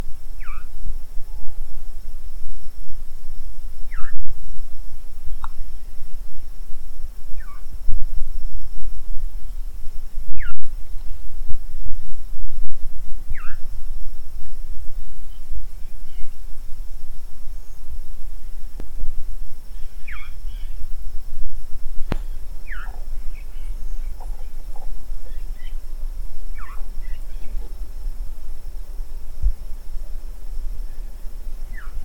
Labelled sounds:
Veery (Catharus fuscescens)
- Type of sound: call
- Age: adult
- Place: Santa Rita do Novo Destino, Goiás, Chácara Jayrson, Brazil
- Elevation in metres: 500
- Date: 2021-02-02 7:21